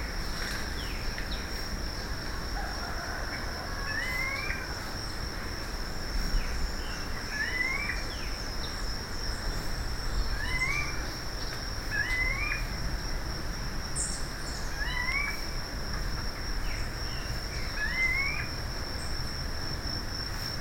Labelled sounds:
Ruddy Foliage-gleaner (Clibanornis rubiginosus)
- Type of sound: song